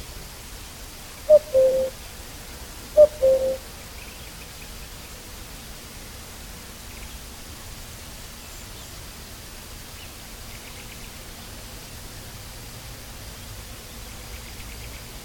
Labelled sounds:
Common Cuckoo (Cuculus canorus)
- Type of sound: song